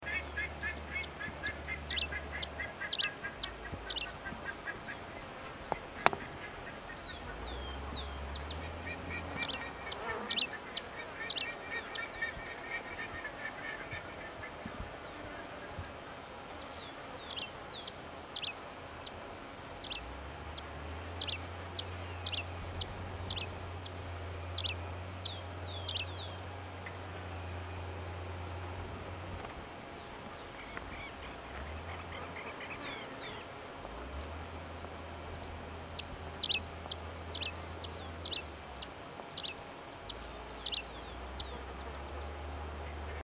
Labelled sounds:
Grey-hooded Sierra Finch (Phrygilus gayi)
- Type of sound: song
- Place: Laguna Nimez, Calafate, Santa Cruz, Argentina., Argentina
- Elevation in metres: 180
- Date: 2020-01-12 11:00